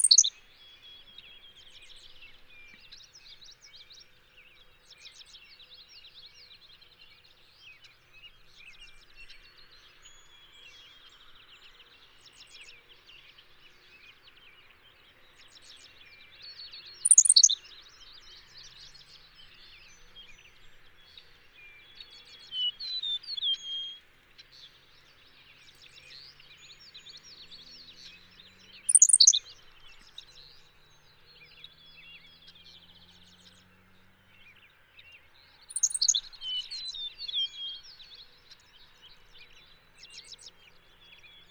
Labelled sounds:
Henslow's Sparrow (Centronyx henslowii)
- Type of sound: song